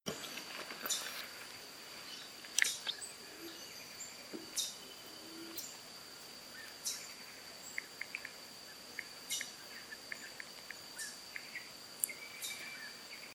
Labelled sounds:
Green Honeycreeper (Chlorophanes spiza)
- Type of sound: call
- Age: adult
- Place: Sinop, Cascalheiras - Mato Grosso, Brazil
- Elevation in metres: 340
- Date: 2022-09-18 6:55
- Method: in the hand